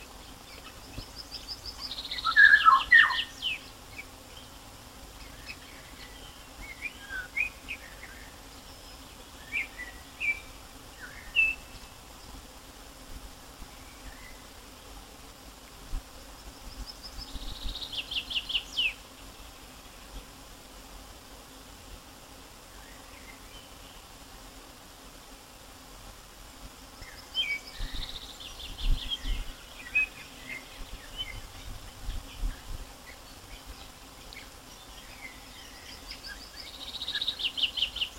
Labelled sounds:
Eurasian Golden Oriole (Oriolus oriolus)
- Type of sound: song